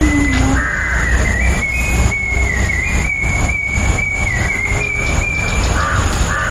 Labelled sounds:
Banded Bay Cuckoo (Cacomantis sonneratii)
- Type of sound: subsong
- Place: badureliya western province, Sri Lanka
- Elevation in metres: 30
- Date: 2020-12-15 13:30